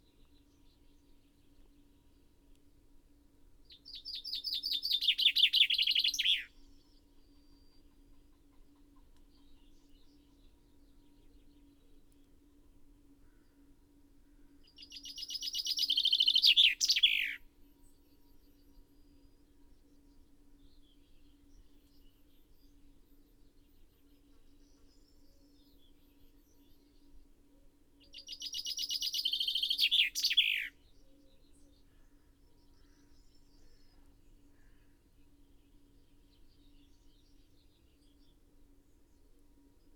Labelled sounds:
Common Chaffinch (Fringilla coelebs)
- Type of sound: song
- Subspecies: coelebs
- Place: Ryedale District (near Helperthorpe), North Yorkshire, England, United Kingdom
- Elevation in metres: 80
- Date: 2018-07-03 04:39